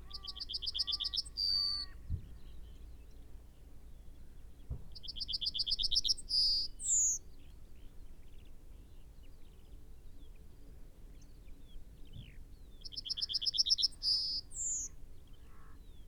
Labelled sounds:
Yellowhammer (Emberiza citrinella)
- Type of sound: song